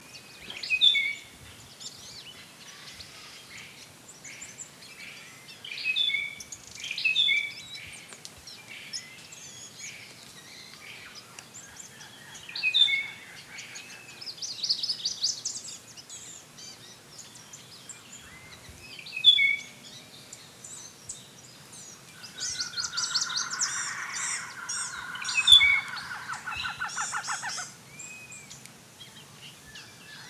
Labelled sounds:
White-bellied Wren (Uropsila leucogastra)
- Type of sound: song
- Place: Playa de Oro Road, Colima, Mexico
- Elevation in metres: 0
- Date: 2002-03-28 10:00
- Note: ID certainty 100%. (Archiv. tape 143 side A track 46 seq. B)